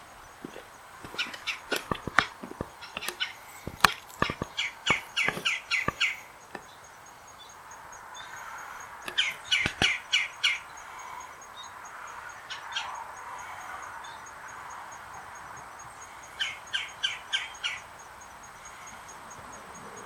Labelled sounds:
Red-bellied Woodpecker (Melanerpes carolinus)
- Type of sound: call
- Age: adult
- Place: Miami Whitewater Forest Park wetlands, Crosby Township (near Harrison), Hamilton County, Ohio, United States
- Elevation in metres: 180
- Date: 2021-10-27 12:29